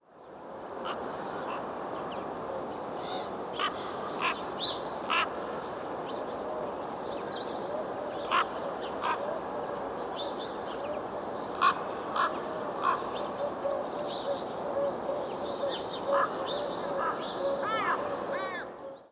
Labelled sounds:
Northern Raven (Corvus corax)
- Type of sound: flight call
- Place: Tarnos, Landes, Nouvelle-Aquitaine, France
- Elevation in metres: 40
- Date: 2020-11-22 08:23